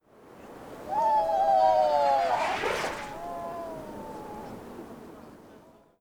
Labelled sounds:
Zino's Petrel (Pterodroma madeira)
- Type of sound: call, wing noise
- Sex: female, male
- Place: Pico do Arieiro, Madeira, Portugal
- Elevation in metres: 1700
- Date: 2016-05-03 22:45